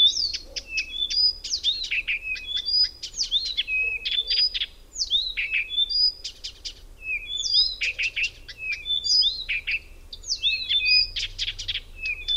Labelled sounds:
Blyth's Reed Warbler (Acrocephalus dumetorum)